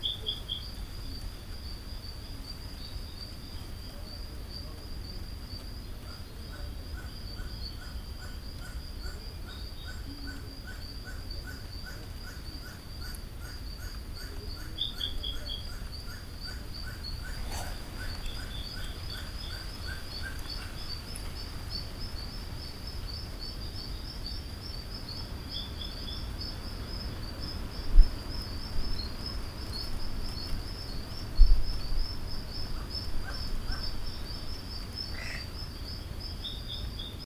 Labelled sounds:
Blue-throated Toucanet (Aulacorhynchus caeruleogularis)
- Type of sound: song